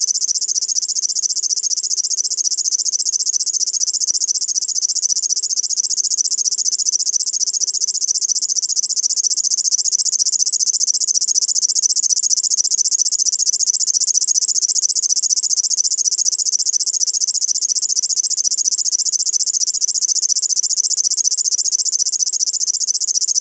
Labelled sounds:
River Warbler (Locustella fluviatilis)
- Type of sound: song